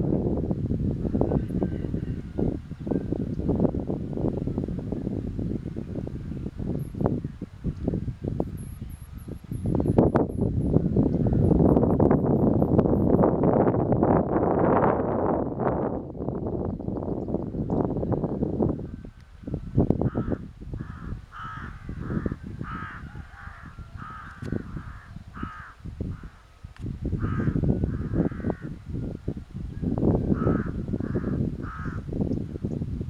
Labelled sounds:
Rook (Corvus frugilegus)
- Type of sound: flight call